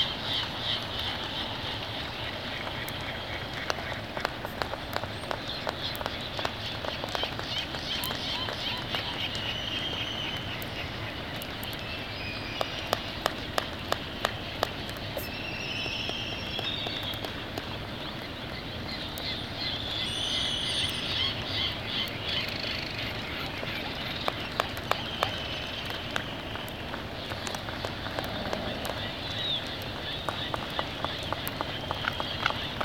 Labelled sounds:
Laysan Albatross (Phoebastria immutabilis)